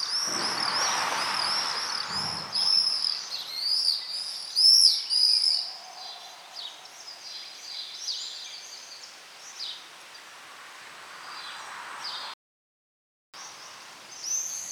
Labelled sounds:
Common Swift (Apus apus)
- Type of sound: flight call